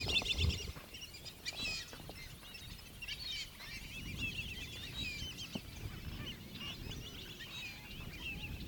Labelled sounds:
Black-bellied Whistling Duck (Dendrocygna autumnalis)
- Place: Anahuac, Chambers County, Texas, United States
- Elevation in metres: 0
- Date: 2021-11-07 08:00